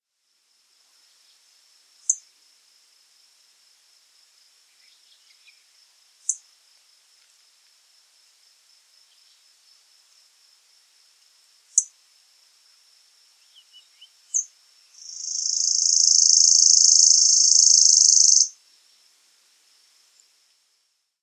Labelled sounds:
Chipping Sparrow (Spizella passerina)
- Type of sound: call, song
- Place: Mendon, Cache County, Utah, United States
- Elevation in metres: 1300
- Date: 2013-05-09 16:58
- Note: Several calls and then a single song. Some intervals shortened. eBird checklist